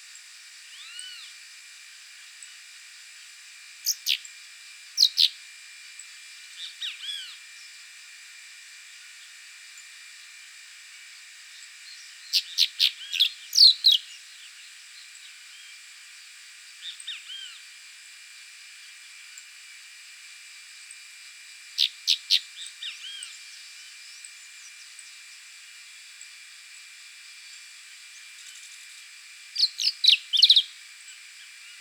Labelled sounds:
Brown-chested Martin (Progne tapera)
- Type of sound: call